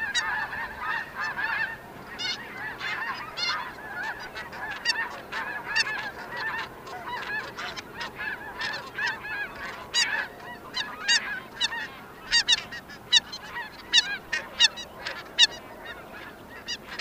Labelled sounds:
Ross's Goose (Anser rossii)
- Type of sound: call